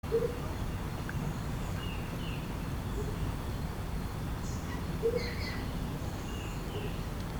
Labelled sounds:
Andean Motmot (Momotus aequatorialis)
- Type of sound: song
- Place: Ecoparque los Alcazares, Manizales, Caldas, Colombia
- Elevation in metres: 2000
- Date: 2017-11-12 11:00